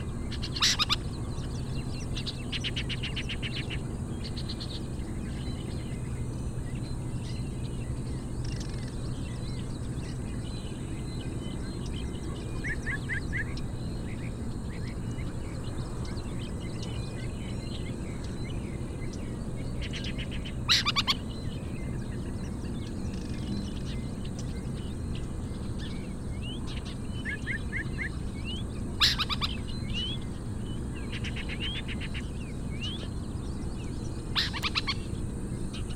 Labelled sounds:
Burrowing Owl (Athene cunicularia)
- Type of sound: call
- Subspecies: hypugaea
- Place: Privanzas Los Mochis Ahome, Sinaloa, Mexico
- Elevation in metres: 10
- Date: 2019-07-08 08:00